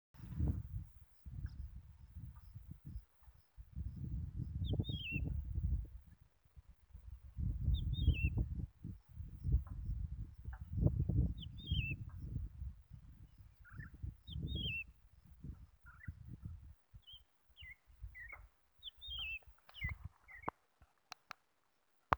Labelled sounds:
Rufous-naped Lark (Mirafra africana)
- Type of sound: song
- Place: kwakilusu, oloitoktok, Kenya
- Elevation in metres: 1400
- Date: 2018-07-12 10:30
- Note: Habitat:short grassy plains with scattered acacia trees